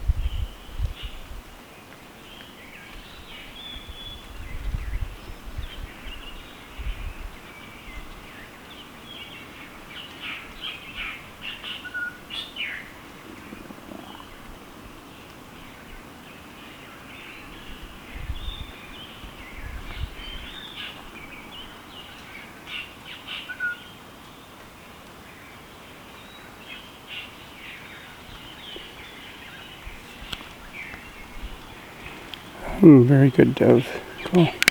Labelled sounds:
White-capped Fruit Dove (Ptilinopus dupetithouarsii)
- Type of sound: song